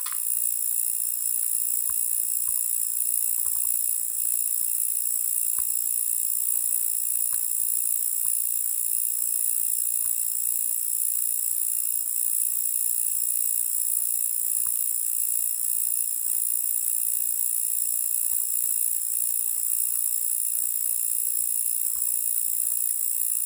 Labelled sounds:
Roesel’s Bush-cricket (Roeseliana roeselii)
- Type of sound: calling song
- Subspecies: roeselii
- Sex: male
- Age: adult
- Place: Bayern, Dollnstein bei Eichstätt, Germany
- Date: 1978-08-24 09:00
- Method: studio recording
- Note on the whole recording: Filename: mero7801.wav; tape no.: U6r.; (corrected collection date, was 1978-08-29)